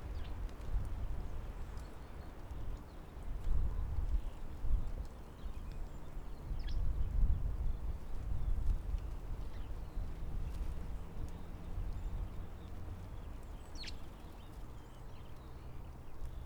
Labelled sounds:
Eurasian Tree Sparrow (Passer montanus)
- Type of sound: call